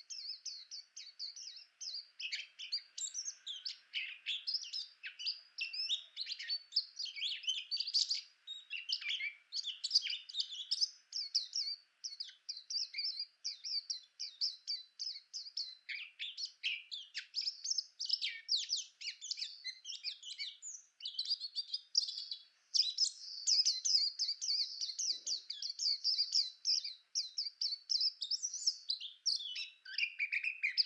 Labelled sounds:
Swinhoe's White-eye (Zosterops simplex)